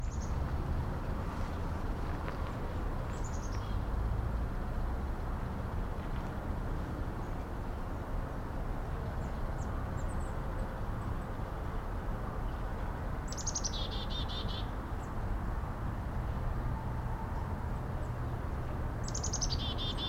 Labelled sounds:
Black-capped Chickadee (Poecile atricapillus)
- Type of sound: call
- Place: Bozeman, Gallatin County, Montana, United States
- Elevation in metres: 1500
- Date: 2015-10-19 10:33